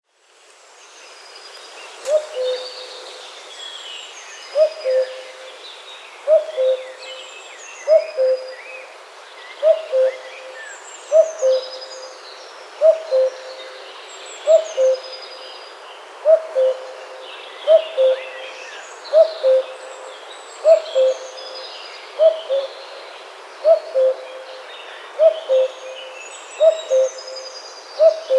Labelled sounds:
Common Cuckoo (Cuculus canorus)
- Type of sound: song
- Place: Naturpark Stromberg-Heuchelberg, Baden-Württemberg, Germany
- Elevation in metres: 360
- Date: 2014-05-09
- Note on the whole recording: Natural intervals. 98 phrases in 2,5 min. Noon. Windy